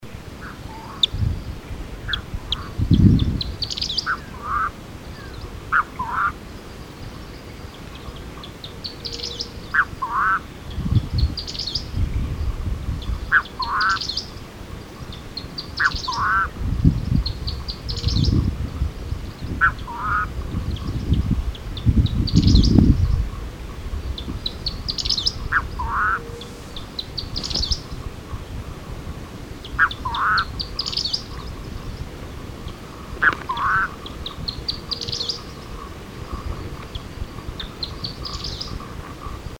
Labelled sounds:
Anthony's Nightjar (Nyctidromus anthonyi)
- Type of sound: call
- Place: Guayas: Colinas de Engunga, Ecuador
- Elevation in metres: 300
- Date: 1992-07-23 6:10